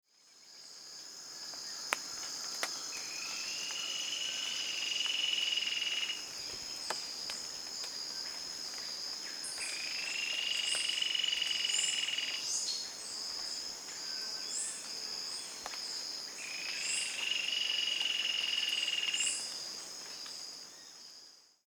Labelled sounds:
Guianan Streaked Antwren (Myrmotherula surinamensis)
- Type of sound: song
- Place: Régina, French Guiana
- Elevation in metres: 60
- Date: 2010-09-14